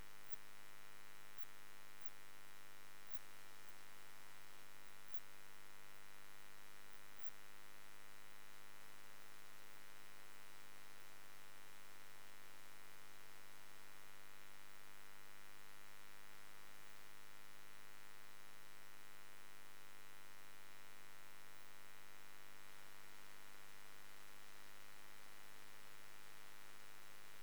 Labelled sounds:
Pink Bright Bush-cricket (Poecilimon roseoviridis)
- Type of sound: calling song